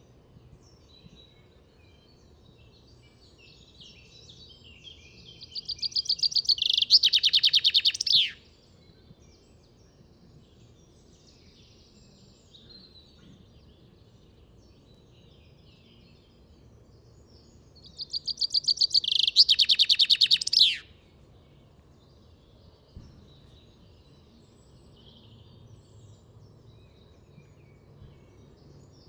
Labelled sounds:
Common Chaffinch (Fringilla coelebs)
- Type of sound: song